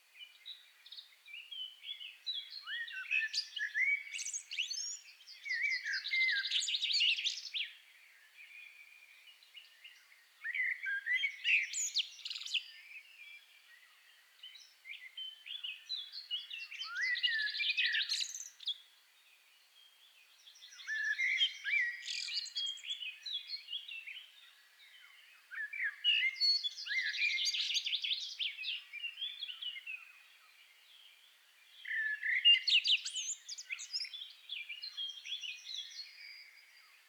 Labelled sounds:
Common Blackbird (Turdus merula)
- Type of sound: song